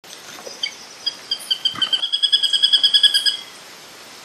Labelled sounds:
Red-stained Woodpecker (Veniliornis affinis)
- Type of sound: song
- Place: Porto Franco, Maranhão Ecopousada Brasil, Brazil
- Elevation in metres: 280
- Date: 2018-07-11 7:43